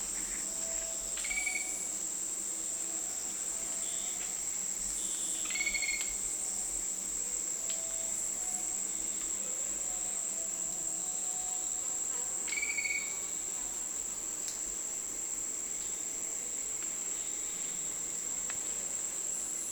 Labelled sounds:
Zimmer's Tody-Tyrant (Hemitriccus minimus)
- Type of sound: song
- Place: Allpahuayo Mishana Reserve, Loreto, Peru
- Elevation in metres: 140
- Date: 2018-08-12 10:00
- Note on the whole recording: Se grabó a la especie en un bosque de varillal, a una altura promedio de 15 m.. No se pudo observar a la especie